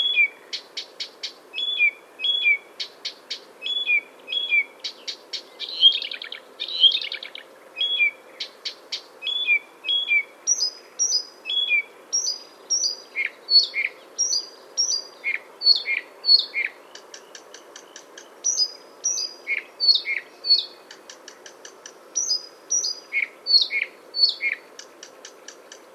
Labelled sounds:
Blyth's Reed Warbler (Acrocephalus dumetorum)
- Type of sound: song